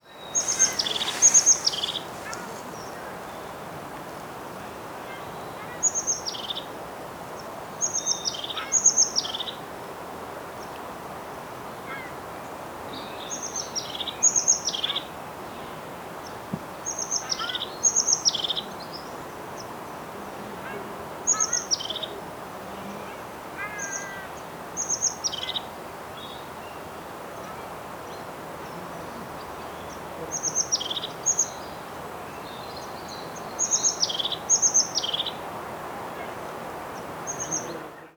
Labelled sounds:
European Crested Tit (Lophophanes cristatus)
- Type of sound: call, song
- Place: Lagoa da Aldeia Nova, Vila Real de Santo António, Faro, Portugal
- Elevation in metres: 0
- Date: 2023-02-28 18:04